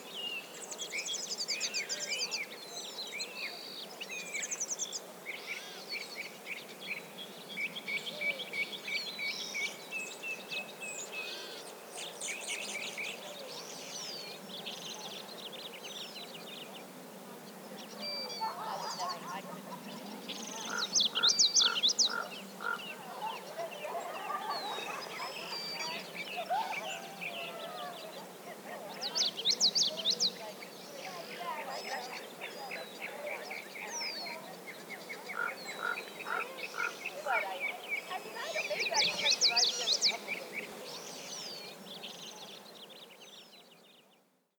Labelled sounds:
Common Yellowthroat (Geothlypis trichas)
- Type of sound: song